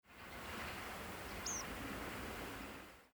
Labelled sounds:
Tree Pipit (Anthus trivialis)
- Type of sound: flight call
- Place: Harden Quarries, Penistone, South Yorkshire, England, United Kingdom
- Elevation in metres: 400
- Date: 2022-08-10 09:11